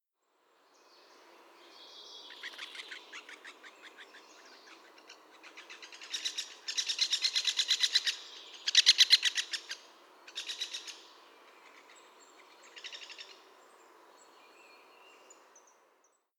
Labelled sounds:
Great Spotted Woodpecker (Dendrocopos major)
- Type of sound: call
- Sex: male
- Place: Borculo, Berkelland, Gelderland, Netherlands
- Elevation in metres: 20
- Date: 2018-03-09 09:30